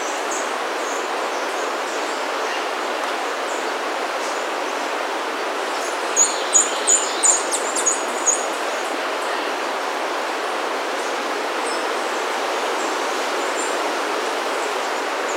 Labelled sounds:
Green-and-white Hummingbird (Elliotomyia viridicauda)